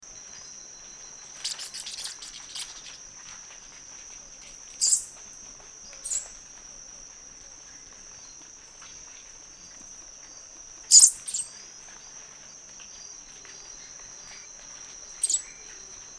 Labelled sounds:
Pirre Warbler (Basileuterus ignotus)
- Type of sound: call
- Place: Cerro Pirre, northwestern slope upper camp, Darien, Panama
- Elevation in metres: 1100
- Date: 2013-03-21 10:00
- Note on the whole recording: calls in response to playback from a pair of birds moving at mid-level through dense, somewhat stunted ridge top forest